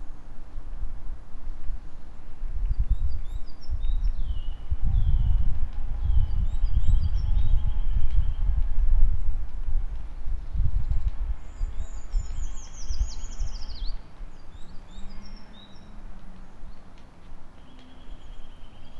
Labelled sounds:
Eurasian Nuthatch (Sitta europaea)
- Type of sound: call